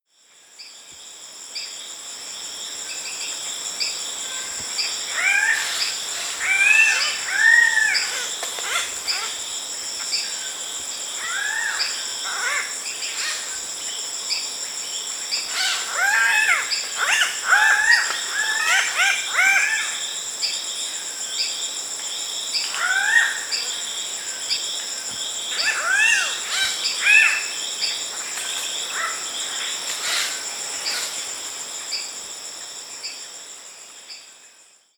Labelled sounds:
Guianan Cock-of-the-rock (Rupicola rupicola)
- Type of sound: call, song
- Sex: male
- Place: Sentier des Coqs de roche, Roura, French Guiana
- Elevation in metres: 260
- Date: 2020-01-18 16:00
- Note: At lek